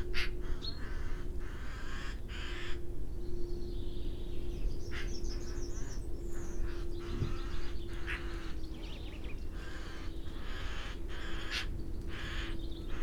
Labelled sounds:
Eurasian Magpie (Pica pica)